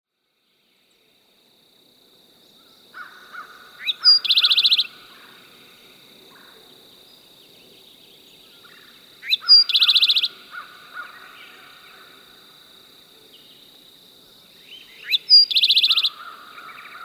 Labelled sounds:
Eastern Towhee (Pipilo erythrophthalmus)
- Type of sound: song
- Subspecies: alleni
- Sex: male
- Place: Longleaf Flatwoods Reserve, Alachua County, Florida, United States
- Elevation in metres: 20
- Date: 2022-05-14 06:58